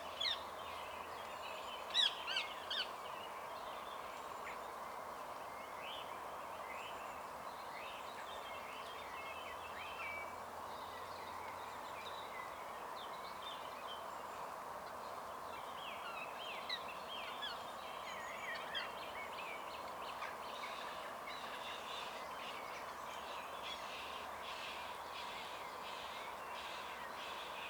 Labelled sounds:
Rose-ringed Parakeet (Psittacula krameri)